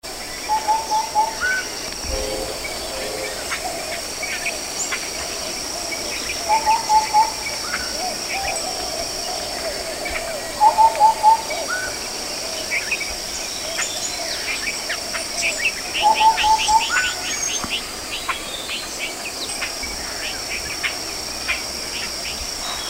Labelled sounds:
White-browed Scimitar Babbler (Pomatorhinus schisticeps)
- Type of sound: song
- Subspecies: cryptanthus
- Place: Tea plantation, Golaghat, Assam, India
- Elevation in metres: 80
- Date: 2012-11-25 15:30
- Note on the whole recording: Unseen birds in bamboo duetting, after playback of XC117064